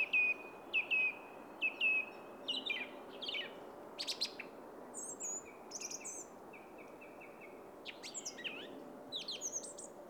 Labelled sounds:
Song Thrush (Turdus philomelos)
- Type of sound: song